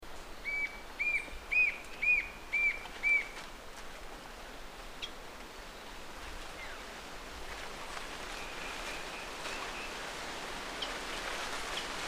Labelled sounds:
Sclater's Antwren (Myrmotherula sclateri)
- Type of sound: call, song
- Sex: female, male
- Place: Madeira River, right bank, Porto Velho, Rondônia, Brazil
- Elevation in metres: 110
- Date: 2014-12-06 12:47